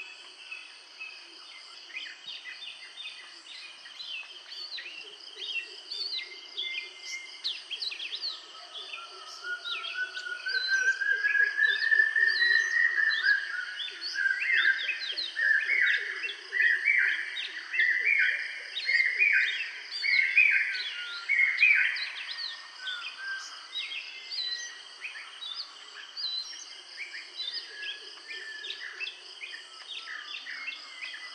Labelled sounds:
Common Hawk-Cuckoo (Hierococcyx varius)